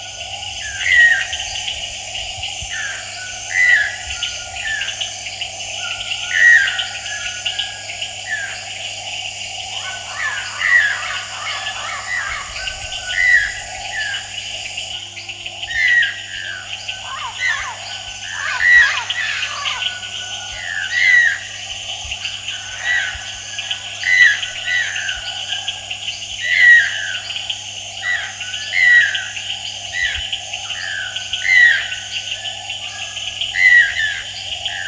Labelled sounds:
Channel-billed Toucan (Ramphastos vitellinus)
- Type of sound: call
- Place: Cocha Cashu Biological Station, Manu National Park, Peru
- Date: 2010-09-21
- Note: long series of high-pitched call notes. Habitat: Evergreen lowland forest, Flood plain forest. Ref: CC10A385